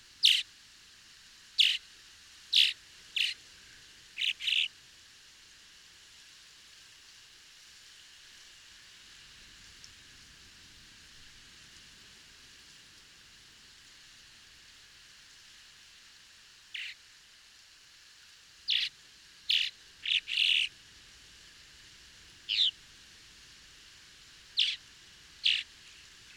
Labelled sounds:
Grey-breasted Martin (Progne chalybea)
- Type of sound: song